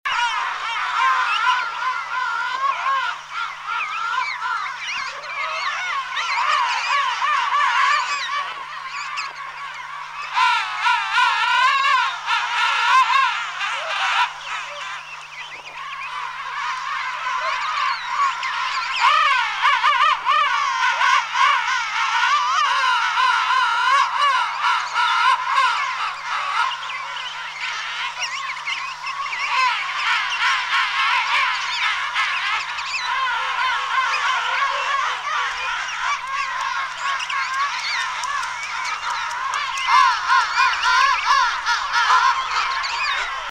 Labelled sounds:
King Penguin (Aptenodytes patagonicus)
- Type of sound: colony
- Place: Macquarie Island, Australia
- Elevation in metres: 1
- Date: 2000-11-29